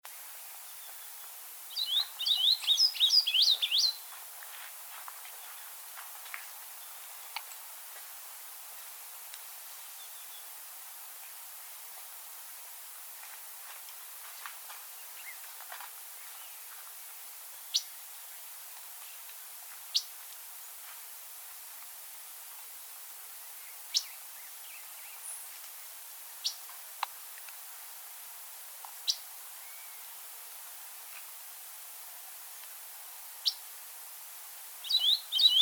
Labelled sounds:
Red-breasted Chat (Granatellus venustus)
- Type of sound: call, song
- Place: Cañon del Sumidero, Chiapas, Mexico
- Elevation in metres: 1300
- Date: 2000-03-27 07:15
- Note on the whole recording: Song, calls after playback from brush near canyon rim